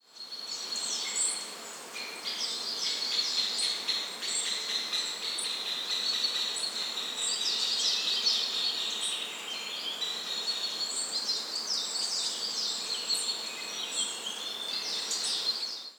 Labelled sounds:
Middle Spotted Woodpecker (Dendrocoptes medius)
- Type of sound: call
- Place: Saint-Martin-Lys, Aude, Occitanie, France
- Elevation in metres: 850
- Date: 2020-07-05 07:30